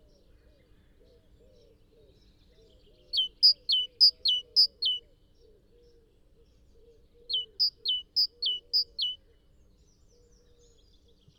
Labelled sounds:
Great Tit (Parus major)